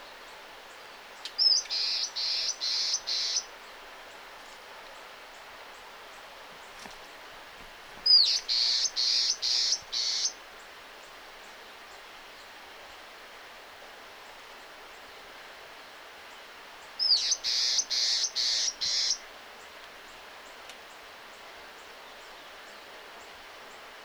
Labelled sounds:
Rufous-tailed Antbird (Drymophila genei)
- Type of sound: song